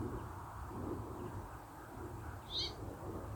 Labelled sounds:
Brambling (Fringilla montifringilla)
- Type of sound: call
- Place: Gmina Leszno (near Marianów), Powiat warszawski zachodni, Mazowieckie, Poland
- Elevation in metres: 90
- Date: 2020-10-15 09:00